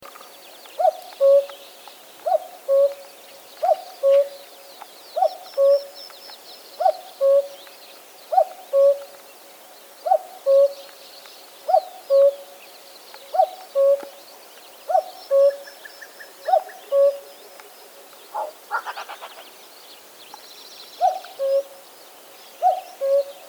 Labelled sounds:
Common Cuckoo (Cuculus canorus)
- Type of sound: song
- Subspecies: subtelephonus
- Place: Mungunmorit, Töv (not exact location), Mongolia
- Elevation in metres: 1600
- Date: 2017-06-07 04:11